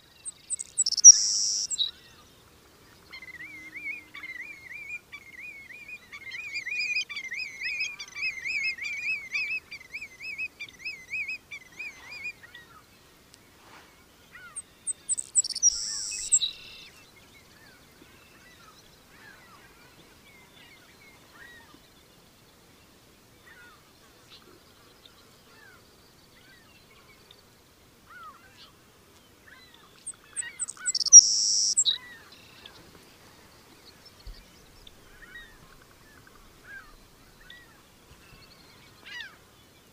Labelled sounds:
Savannah Sparrow (Passerculus sandwichensis)
- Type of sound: song